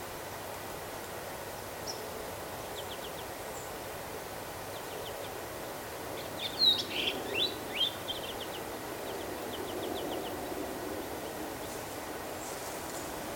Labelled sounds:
Red Fox Sparrow (Passerella iliaca)
- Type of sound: song